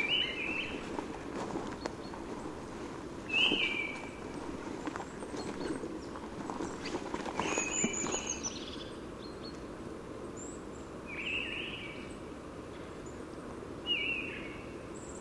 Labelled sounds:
Mistle Thrush (Turdus viscivorus)